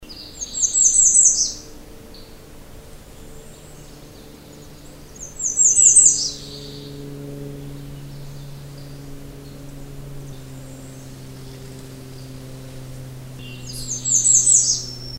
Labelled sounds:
American Redstart (Setophaga ruticilla)
- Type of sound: song
- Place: United States Cross Mountain, Norris, Tenessee, United States
- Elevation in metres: 1000
- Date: 2011-06-01